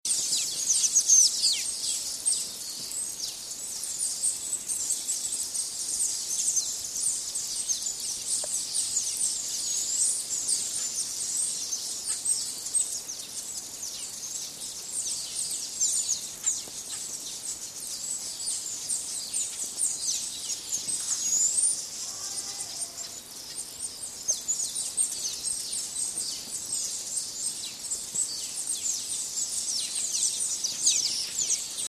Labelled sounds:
Golden Palm Weaver (Ploceus bojeri)
- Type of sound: song
- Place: Turtle Bay Hotel, Watamu, Kenya
- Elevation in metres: 10
- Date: 2011-03-25 17:30
- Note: A flock of >10 birds nesting at the Turtle Bay Hotel pond with fountain, with African Golden Weaver in background